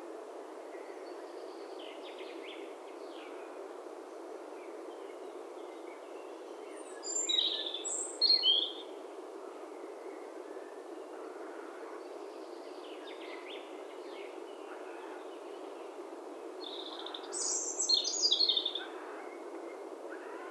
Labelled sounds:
European Robin (Erithacus rubecula)
- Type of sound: song